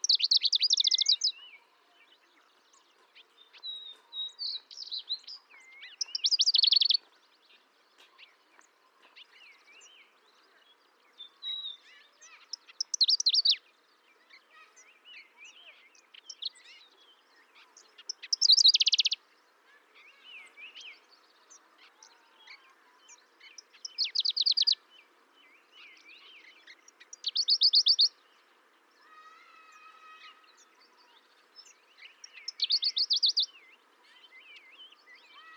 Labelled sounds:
Yellow-streaked Warbler (Phylloscopus armandii)
- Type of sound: song